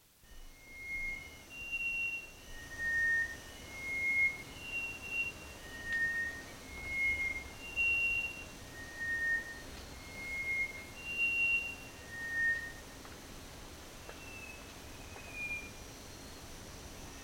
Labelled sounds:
Chestnut-breasted Wren (Cyphorhinus thoracicus)
- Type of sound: song
- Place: Corregimiento de Bitaco, Finca Montebello, Chicoral, La Cumbre, Valle del Cauca, Colombia
- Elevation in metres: 2020